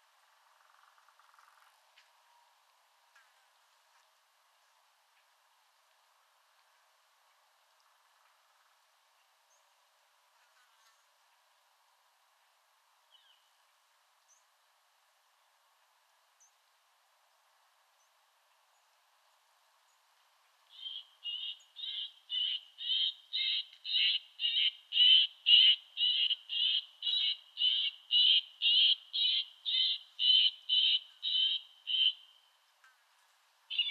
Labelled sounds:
Loggerhead Shrike (Lanius ludovicianus)